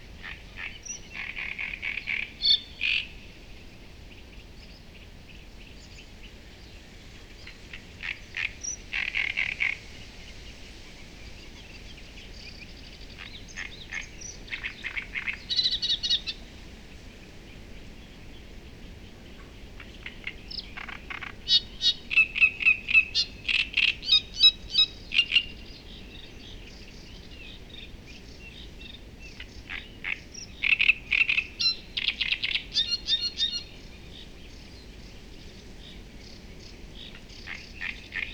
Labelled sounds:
Great Reed Warbler (Acrocephalus arundinaceus)
- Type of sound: song